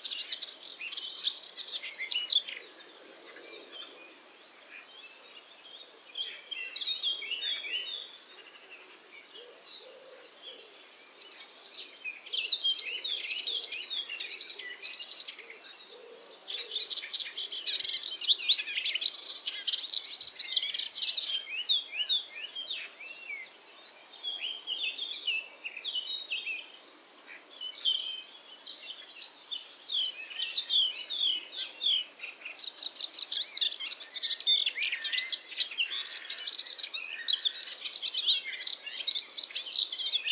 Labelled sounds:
Melodious Warbler (Hippolais polyglotta)
- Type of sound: song